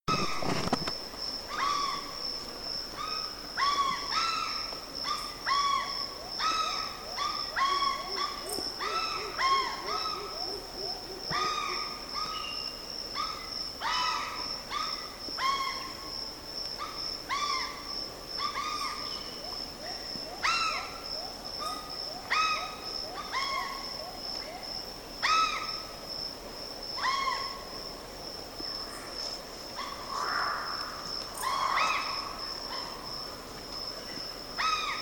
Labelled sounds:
Grey Crow (Corvus tristis)
- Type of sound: call
- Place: Lookout Trail, Varirata NP, Kairuku-Hiri, Central Province, Papua New Guinea
- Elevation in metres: 750
- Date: 2016-06-02 08:30